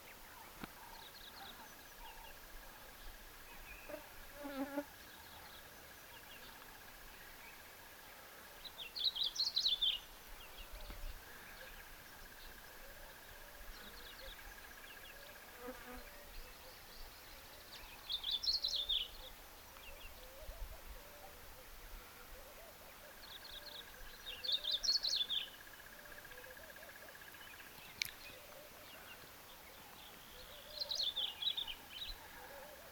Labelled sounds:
Yellow-bellied Eremomela (Eremomela icteropygialis)
- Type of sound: call